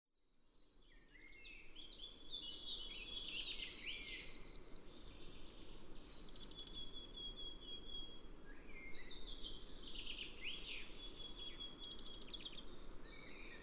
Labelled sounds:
Willow Tit (Poecile montanus)
- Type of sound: song
- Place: Maccagno con Pino e Veddasca, Provincia di Varese, Lombardia, Italy
- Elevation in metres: 1200
- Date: 2017-04-11 09:00
- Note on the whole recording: Two birds singing two different kinds of song